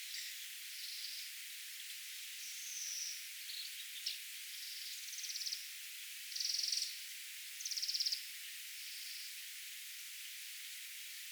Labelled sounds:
Thorn-tailed Rayadito (Aphrastura spinicauda)
- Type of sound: call